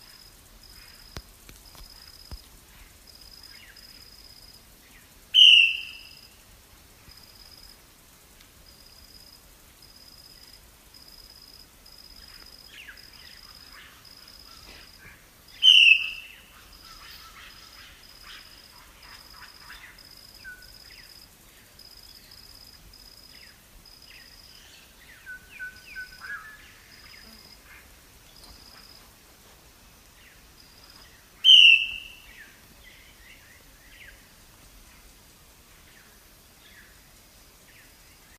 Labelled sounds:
Brown Tinamou (Crypturellus obsoletus)
- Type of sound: call